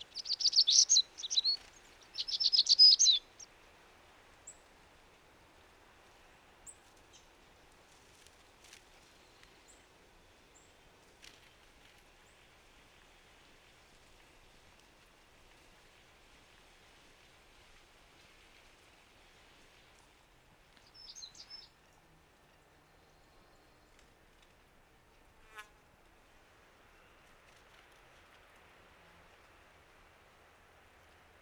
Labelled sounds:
Hermit Warbler (Setophaga occidentalis)
- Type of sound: song